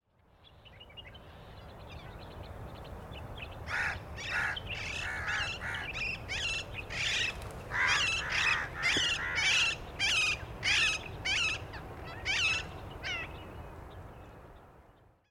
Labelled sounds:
Alexandrine Parakeet (Psittacula eupatria)
- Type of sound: flight call
- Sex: female, male
- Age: adult
- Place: Lulu Island, Abu Dhabi, United Arab Emirates
- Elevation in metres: 0
- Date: 2021-11-20 08:00
- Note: Flight calls from passing group, with noisy House Crows in foreground